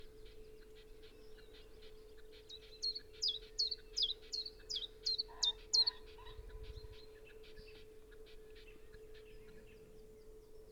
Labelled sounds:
Common Chiffchaff (Phylloscopus collybita)
- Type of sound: song
- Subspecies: collybita
- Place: Ryedale District, (near West Lutton), North Yorkshire, England, United Kingdom
- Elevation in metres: 100
- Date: 2019-04-13 06:01